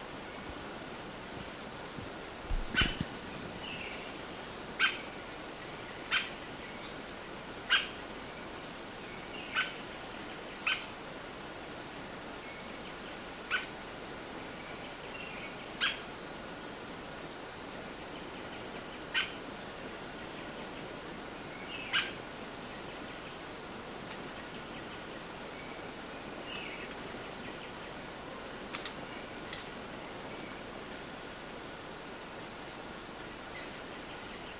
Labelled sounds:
Red-collared Woodpecker (Picus rabieri)
- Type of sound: call